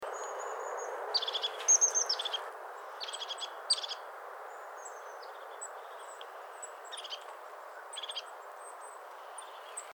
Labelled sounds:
European Crested Tit (Lophophanes cristatus)
- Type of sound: call
- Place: Gmina Lipowiec Kościelny, mławski, mazowieckie, Poland
- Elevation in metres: 160
- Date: 2014-01-02 09:00